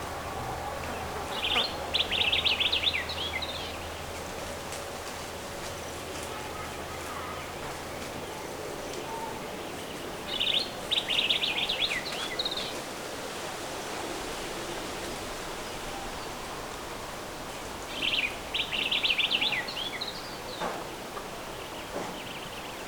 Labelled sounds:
Sombre Greenbul (Andropadus importunus)
- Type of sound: song